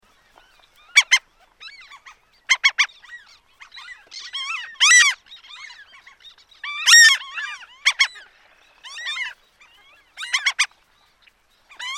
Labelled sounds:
Franklin's Gull (Leucophaeus pipixcan)
- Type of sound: call
- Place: Burke County prairie potholes, North Dakota, United States
- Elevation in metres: 750
- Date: 2012-05-10 12:15
- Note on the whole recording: calls from a flock of 200 or so birds as they flew around me after I flushed them off the road they were perched on